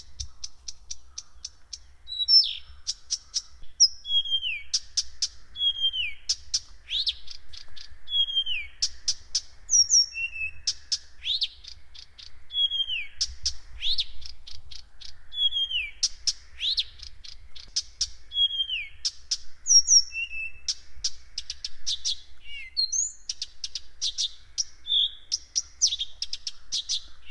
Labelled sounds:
Blyth's Reed Warbler (Acrocephalus dumetorum)